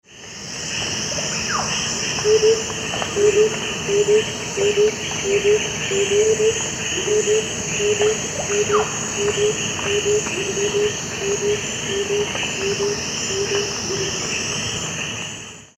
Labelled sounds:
Gilded Barbet (Capito auratus)
- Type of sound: song
- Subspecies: punctatus
- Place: Orellana: Laguna Añangu ('Napo Wildlife Center'), s-bank Río Napo, Ecuador
- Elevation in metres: 230
- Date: 1995-12-14 7:45